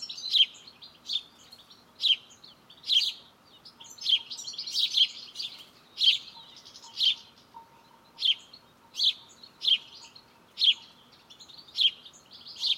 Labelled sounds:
House Sparrow (Passer domesticus)